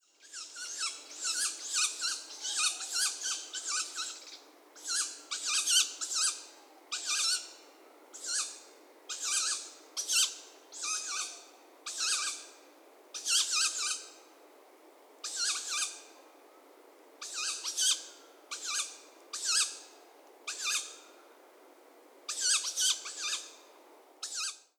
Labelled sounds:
Tawny Owl (Strix aluco)
- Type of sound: begging call
- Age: juvenile
- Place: Gmina Wyry (near Wyry), Powiat mikołowski, śląskie, Poland
- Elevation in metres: 260
- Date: 2020-05-26 22:30
- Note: The same birds as XC562445. Mixed forest, probably 3 juveniles, the moment of feeding, high pass filter 300 Hz 48 dB, ZOOM H1n